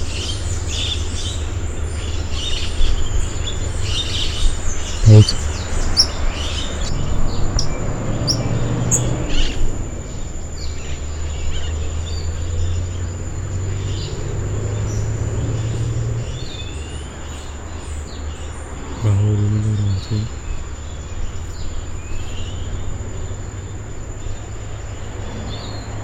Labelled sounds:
Scaly-breasted Hummingbird (Phaeochroa cuvierii)
- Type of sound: song